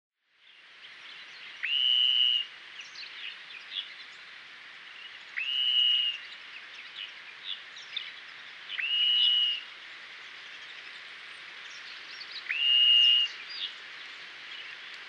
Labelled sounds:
Brubru (Nilaus afer)
- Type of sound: song
- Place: Kiang West, Lower River, Gambia
- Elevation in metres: 40
- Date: 2018-06-20 17:00
- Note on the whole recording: Quite some noise by strong afternoon winds